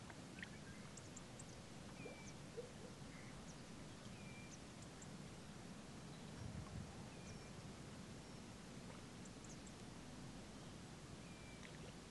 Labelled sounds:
Grey Wagtail (Motacilla cinerea)
- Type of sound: flight call
- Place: Derrynafinnia, County Cork, Ireland
- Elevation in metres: 0
- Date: 2022-09-21 07:30